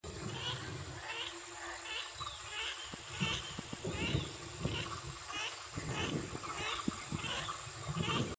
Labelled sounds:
Silver Teal (Spatula versicolor)
- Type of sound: call
- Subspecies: versicolor
- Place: Barra Falsa, Rio Grande, Rio Grande do Sul, Brazil
- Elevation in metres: 2
- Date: 2009-08-14